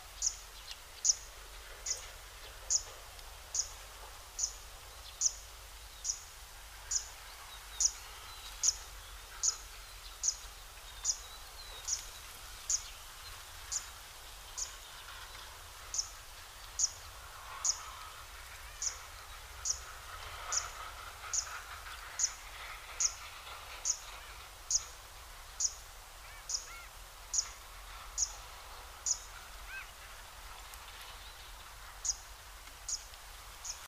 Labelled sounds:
Zitting Cisticola (Cisticola juncidis)
- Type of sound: song